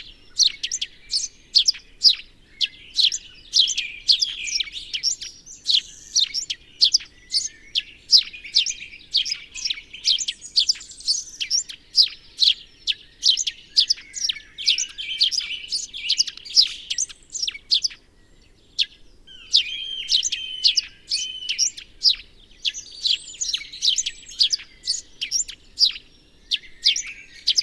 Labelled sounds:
Eurasian Tree Sparrow (Passer montanus)
- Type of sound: call